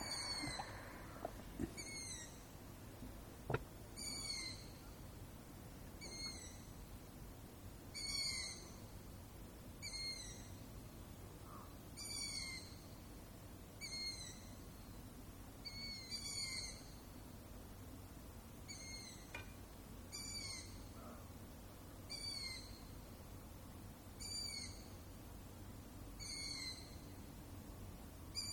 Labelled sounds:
Long-eared Owl (Asio otus)
- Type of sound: begging call